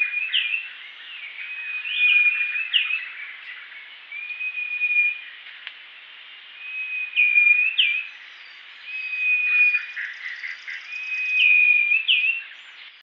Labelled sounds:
Winifred's Warbler (Scepomycter winifredae)
- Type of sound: call